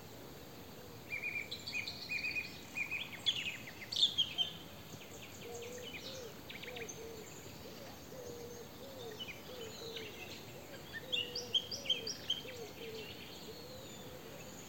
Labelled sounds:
Song Thrush (Turdus philomelos)
- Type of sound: song